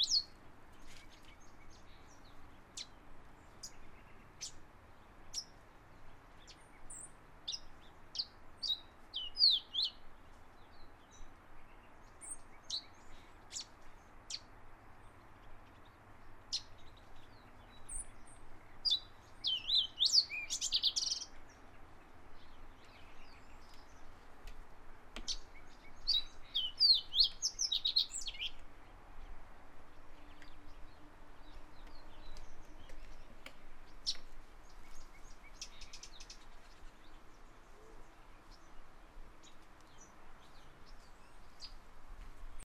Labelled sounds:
Sooty Fox Sparrow (Passerella unalaschcensis)